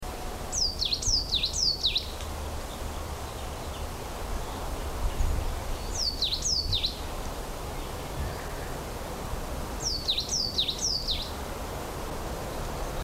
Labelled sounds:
Coal Tit (Periparus ater)
- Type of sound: song
- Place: Wieringerwerf, Hollands Kroon, Noord-Holland, Netherlands
- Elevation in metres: 10
- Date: 1991-03-30 12:00